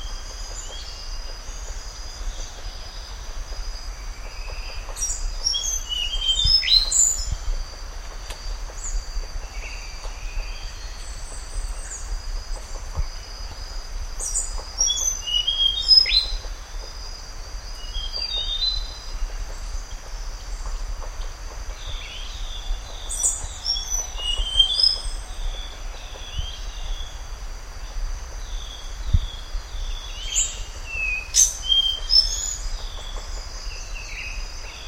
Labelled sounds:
Large Blue Flycatcher (Cyornis magnirostris)
- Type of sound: song